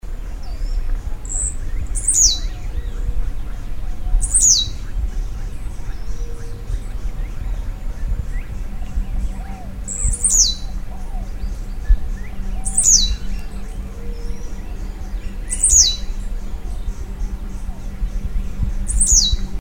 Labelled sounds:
Blue-black Grassquit (Volatinia jacarina)
- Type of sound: call
- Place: Albania (Guajira), Colombia
- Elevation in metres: 400
- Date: 2005-07-12 08:00